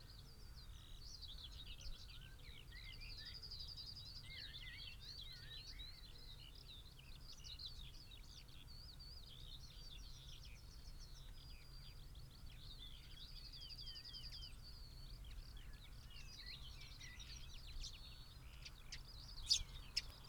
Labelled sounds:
Common Whitethroat (Curruca communis)
- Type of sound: song